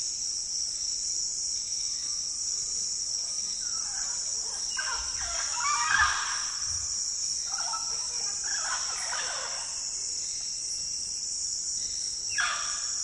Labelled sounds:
Southern Mealy Amazon (Amazona farinosa)